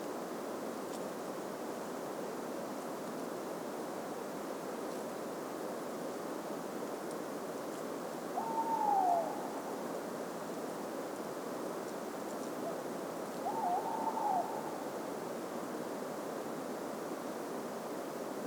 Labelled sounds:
Tawny Owl (Strix aluco)
- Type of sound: song